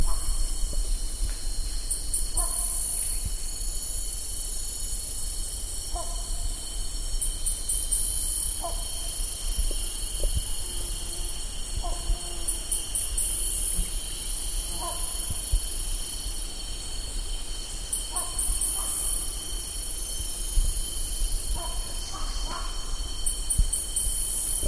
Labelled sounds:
Rhinoceros Hornbill (Buceros rhinoceros)
- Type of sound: call
- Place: Planted Forests Zone, Wildlife Buffer, Sarawak, Malaysia
- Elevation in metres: 60
- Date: 2011-03-19 15:30